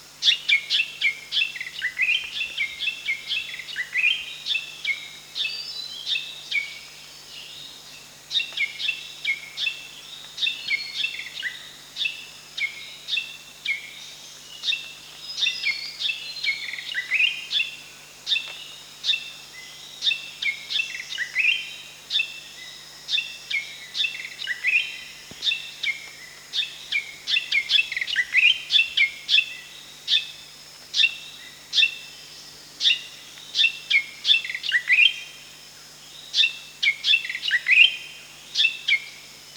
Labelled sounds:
Spotted Fantail (Rhipidura perlata)